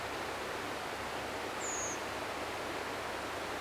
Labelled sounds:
Redwing (Turdus iliacus)
- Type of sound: nocturnal flight call
- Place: Montmorillon, Vienne, Nouvelle-Aquitaine, France
- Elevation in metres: 100
- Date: 2021-04-05 02:44